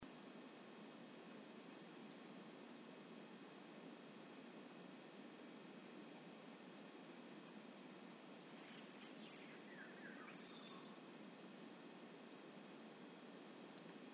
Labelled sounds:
Spangled Drongo (Dicrurus bracteatus)
- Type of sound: song
- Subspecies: atrocaeruleus
- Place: Bacan, nr Mount Sibela Peak, North Maluku, Indonesia
- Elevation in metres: 1620
- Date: 2014-09-14 06:01